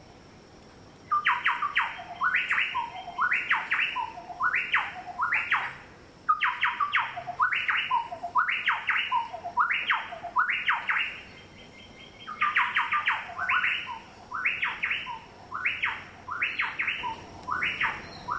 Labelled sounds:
Chowchilla (Orthonyx spaldingii)
- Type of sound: call